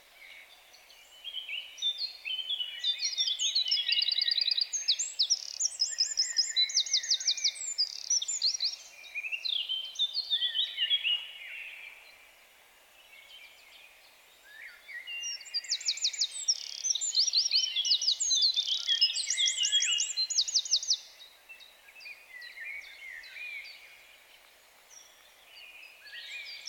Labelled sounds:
Eurasian Wren (Troglodytes troglodytes)
- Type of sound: song
- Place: Stolowe Mts. NP, kłodzki, Województwo dolnośląskie, Poland
- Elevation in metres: 750
- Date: 2019-05-31 4:20